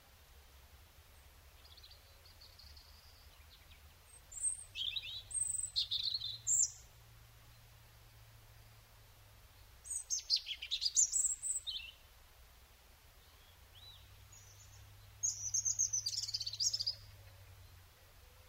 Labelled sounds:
European Robin (Erithacus rubecula)
- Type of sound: song